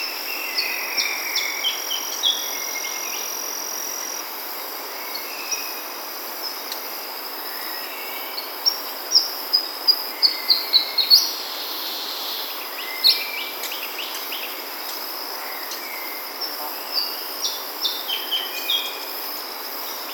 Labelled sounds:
Olive Sunbird (Cyanomitra olivacea)
- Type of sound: song
- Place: Vikongwa camp and general area, Ndundulu, Udzungwa Mts, Tanzania
- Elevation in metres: 1380
- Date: 2018-11-01 09:13